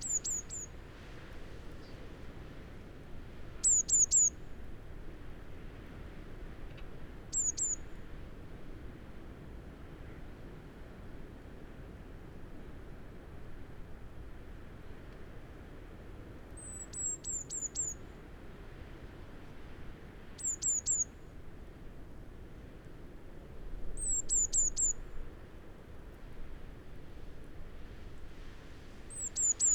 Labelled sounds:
Eurasian Blue Tit (Cyanistes caeruleus)
- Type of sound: call